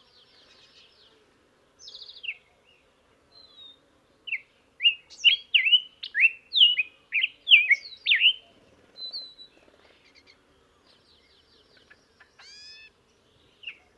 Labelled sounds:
Hepatic Tanager (Piranga hepatica)
- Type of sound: song